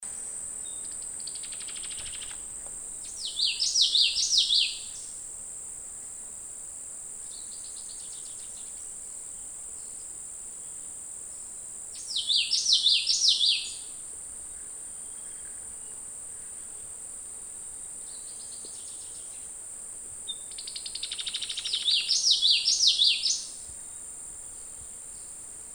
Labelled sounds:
Abert's Towhee (Melozone aberti)
- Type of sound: song
- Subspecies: aberti
- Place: Las Cienegas National Conservation Area (Empire Gulch), Pima County, Arizona, United States
- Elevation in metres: 1400
- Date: 2011-08-19 09:58
- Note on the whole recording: this song type is novel for me (but I don't live with this species); Individual No 2, 3rd cut, not nearly as good as No 2, 5th (2 parts), but because I am interested in this song type, I include as further data, despite domination by the Yellowthroat; [previously used subspecies 'vorhiesi' used by Phillips et al. not used by IOC now]